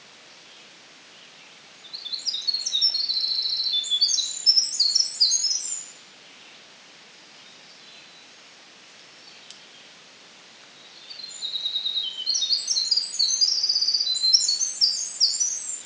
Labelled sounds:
Winter Wren (Troglodytes hiemalis)
- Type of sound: song
- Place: Camel's Hump, Chittenden County, Vermont, United States
- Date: 2015-05-25 07:30
- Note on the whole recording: Used normalize filter in audacity to bring up the volume of the song a bit